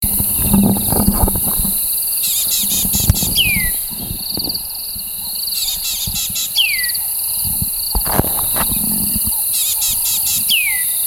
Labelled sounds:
Rattling Cisticola (Cisticola chiniana)
- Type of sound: call
- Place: Near Zaagkuil Lodge, Hammanskraal, Limpopo, South Africa
- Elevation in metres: 1000
- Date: 2020-12-20 10:00